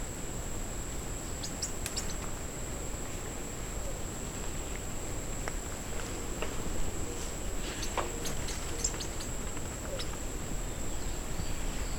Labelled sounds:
Western Spindalis (Spindalis zena)
- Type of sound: call
- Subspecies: salvini
- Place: Cayman Islands, Grand Cayman, Queen Elizabeth II Botanical Gardens, United Kingdom
- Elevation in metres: 10
- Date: 2014-04-14 15:00
- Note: A pair was noted. Male seen feeding on large fruit